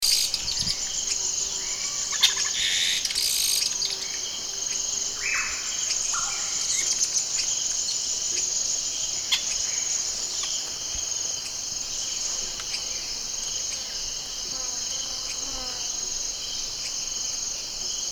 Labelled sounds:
Holub's Golden Weaver (Ploceus xanthops)
- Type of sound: call
- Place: Dzalamyama - s of lodge nr dambo, Central Region, Malawi
- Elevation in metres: 1200
- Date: 2015-12-12 08:21